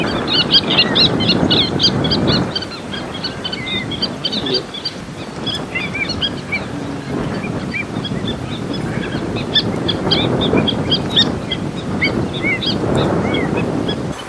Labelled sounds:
Yellow-billed Tern (Sternula superciliaris)
- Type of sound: alarm call, flight call
- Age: adult
- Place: Mostardas, Rio Grande do Sul, Brazil
- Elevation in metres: 10
- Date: 2021-11-09 15:27